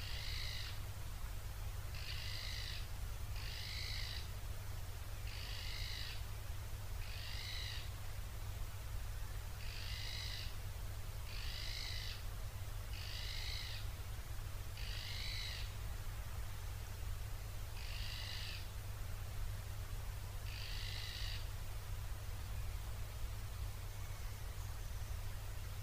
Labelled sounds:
Iberian Magpie (Cyanopica cooki)
- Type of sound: call